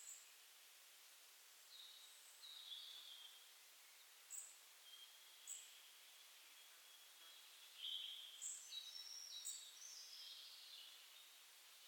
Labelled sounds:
Red-breasted Flycatcher (Ficedula parva)
- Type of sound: song